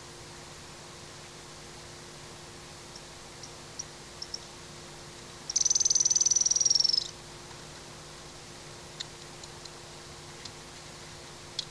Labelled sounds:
White-browed Tit-Spinetail (Leptasthenura xenothorax)
- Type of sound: call